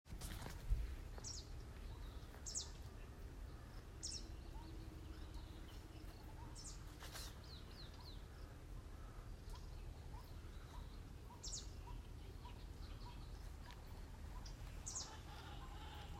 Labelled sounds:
Greenish Warbler (Phylloscopus trochiloides)
- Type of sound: call
- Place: Keoladeo National Park, Bharatpur, Rajasthan, India
- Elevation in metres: 180
- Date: 2022-11-10 12:30
- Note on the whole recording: The mystery bird is the calling warbler. It is either a Green or a Greenish Warbler. Can someone help?